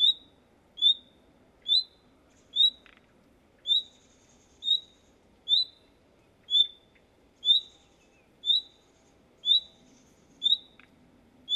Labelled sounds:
Common Nightingale (Luscinia megarhynchos)
- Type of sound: call